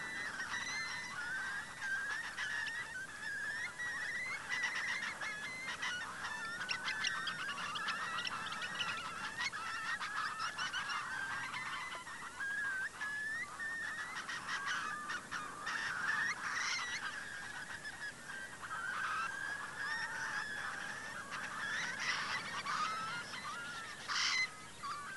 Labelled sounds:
Eurasian Whimbrel (Numenius phaeopus)
- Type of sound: chatter